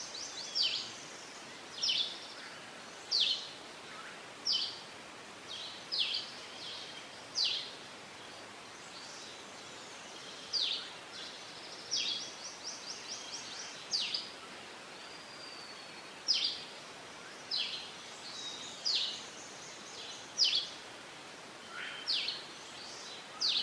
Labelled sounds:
Chivi Vireo (Vireo chivi)
- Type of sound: song